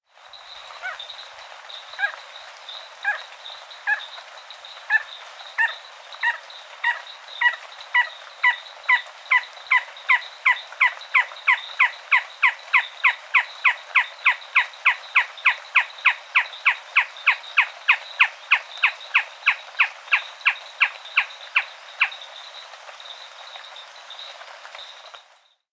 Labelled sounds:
Rufous-vented Tapaculo (Scytalopus femoralis)
- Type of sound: song
- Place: Abra Patricia road, San Martín, Peru
- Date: 2007-12-28 07:00
- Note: ID certainty 100%. (Archiv. tape 523 side A track 21 seq. A)